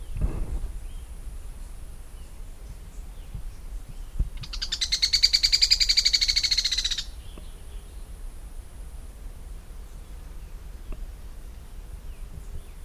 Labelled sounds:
Buff-browed Foliage-gleaner (Syndactyla rufosuperciliata)
- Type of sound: song
- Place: Barra do Monte Alegre, Chapecó, Santa Catarina, Brazil
- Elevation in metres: 385
- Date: 2008-09-30